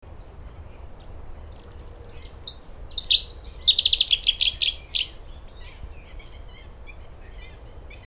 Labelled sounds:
Cetti's Warbler (Cettia cetti)
- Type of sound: song
- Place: S´Albufera, Mallorca, Spain
- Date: 2010-04-13